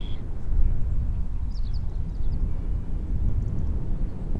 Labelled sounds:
Dunlin (Calidris alpina)
- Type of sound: call
- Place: Praia do Martinhal, Portugal
- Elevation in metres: 0
- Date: 2022-11-27 16:53